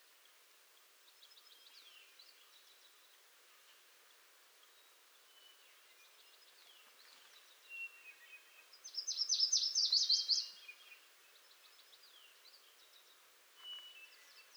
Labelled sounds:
Virginia's Warbler (Leiothlypis virginiae)
- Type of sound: song